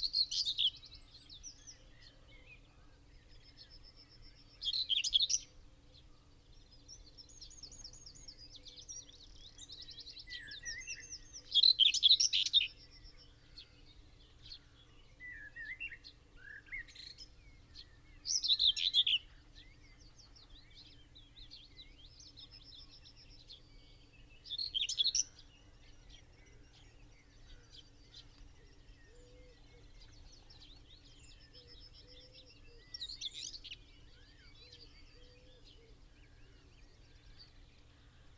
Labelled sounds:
Common Whitethroat (Curruca communis)
- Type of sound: song